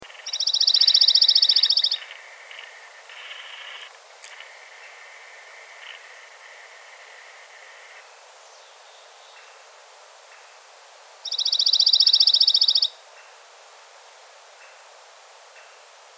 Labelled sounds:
Dark-eyed Junco (Junco hyemalis)
- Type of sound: song
- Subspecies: caniceps
- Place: Jackson County, Colorado, United States
- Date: 2007-06-25 10:00